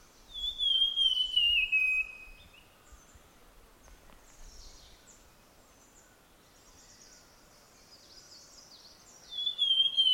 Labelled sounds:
Grey Sibia (Heterophasia gracilis)
- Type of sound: song